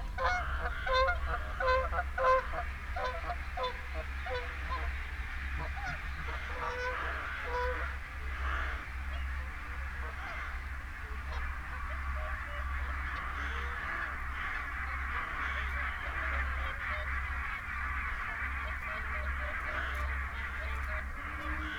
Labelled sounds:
Rook (Corvus frugilegus)